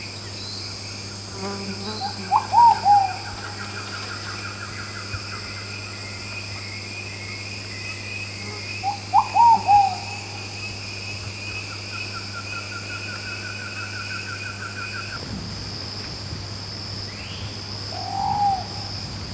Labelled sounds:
Ruddy Pigeon (Patagioenas subvinacea)
- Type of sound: call
- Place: Cocha Cashu Biological Station, Manu National Park, Peru
- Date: 2001-09-28
- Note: two songs then one call. Habitat: Evergreen lowland forest, Flood plain forest. Ref: CC11B687